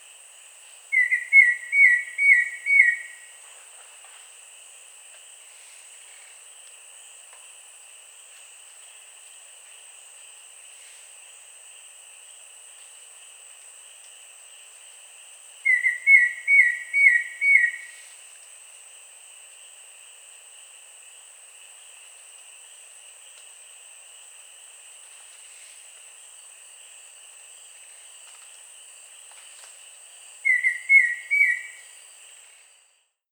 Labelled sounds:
White-shouldered Antbird (Percnostola melanoceps)
- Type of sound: song
- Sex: male
- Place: Mariscal Ramón Castilla Province, Loreto, Peru
- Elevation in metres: 80
- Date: 2018-10-04 10:00